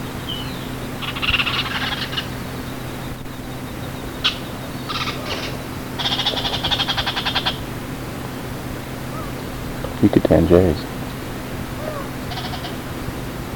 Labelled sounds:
Yucatan Jay (Cyanocorax yucatanicus)
- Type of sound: call, imitation
- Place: Yucatan, Uxmal Ruins, Mexico
- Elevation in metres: 40
- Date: 1990-10-15
- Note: Imitation of Collared Forest-Falcon at 9 and 11 sec